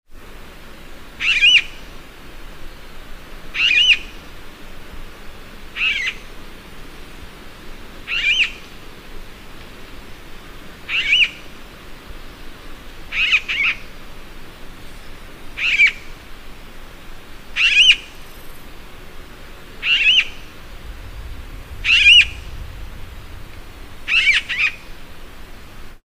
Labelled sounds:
Large Cuckooshrike (Coracina macei)
- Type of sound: call
- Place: Pwint Gyi north transect, Alaungdaw Kathapa National Park, Myanmar
- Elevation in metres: 300
- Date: 2006-09-05 15:03